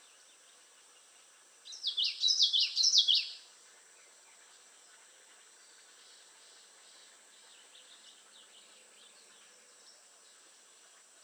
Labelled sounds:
Common Yellowthroat (Geothlypis trichas)
- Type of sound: song